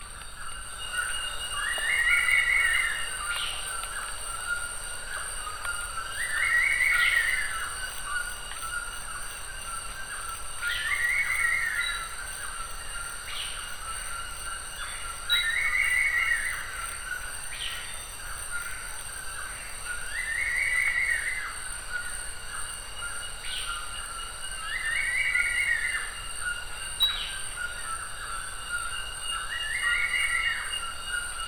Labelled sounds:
Bright-rumped Attila (Attila spadiceus)
- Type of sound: call
- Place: Rio Cristalino Jungle Lodge, Mato Grosso, Brazil
- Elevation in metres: 200
- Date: 2005-07-20 17:30
- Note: ID certainty 80%. (Archiv. tape 371 side B track 45 seq. A)